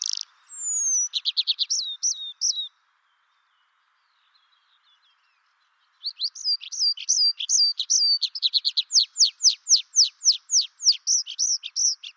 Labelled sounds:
Tree Pipit (Anthus trivialis)
- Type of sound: song